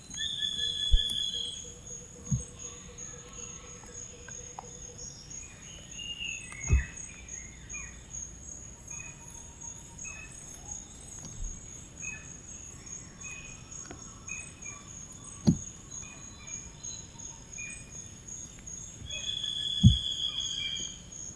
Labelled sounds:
Rufous Woodpecker (Micropternus brachyurus)
- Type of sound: call
- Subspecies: squamigularis
- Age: adult
- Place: Geragai, Kabupaten Tanjung Jabung Timur, Jambi, Indonesia
- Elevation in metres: 20
- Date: 2018-08-13 09:00